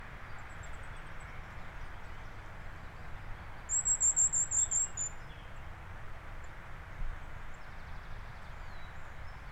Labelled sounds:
Goldcrest (Regulus regulus)
- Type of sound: call
- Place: Ireland (near Knocks West), Limerick, County Limerick, Ireland
- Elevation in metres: 360
- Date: 2021-05-08 8:00